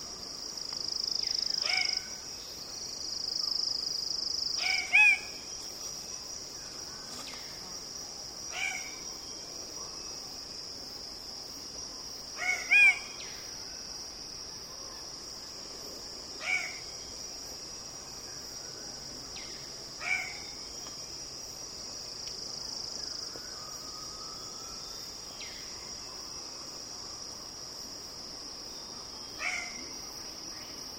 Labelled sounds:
Red Bird-of-paradise (Paradisaea rubra)
- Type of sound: call